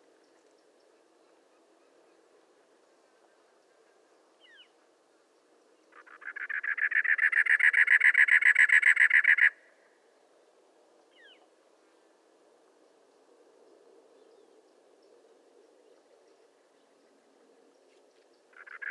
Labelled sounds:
Cactus Wren (Campylorhynchus brunneicapillus)